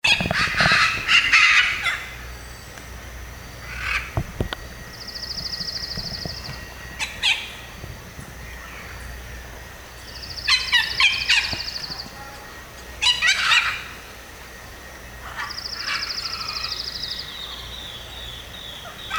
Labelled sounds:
Chestnut-fronted Macaw (Ara severus)
- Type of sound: call
- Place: Cristalino Jungle Lodge, Alta Floresta, Mato Grosso, Brazil
- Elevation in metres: 260
- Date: 2018-08-09 06:30
- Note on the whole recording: About 120ft away on edge of terra firme forest in canopy. Group of 6 or 7 birds